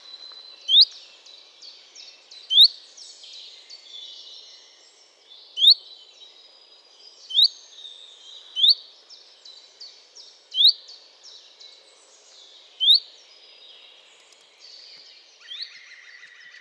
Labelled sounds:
Common Chiffchaff (Phylloscopus collybita)
- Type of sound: call
- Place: Ville-d'Avray, Hauts-de-Seine, Île-de-France, France
- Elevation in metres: 130
- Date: 2020-04-04 07:00